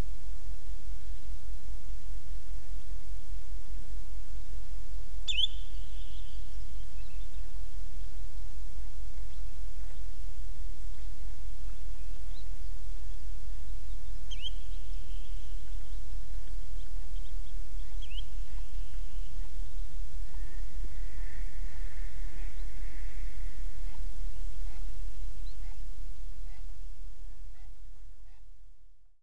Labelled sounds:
Spotted Redshank (Tringa erythropus)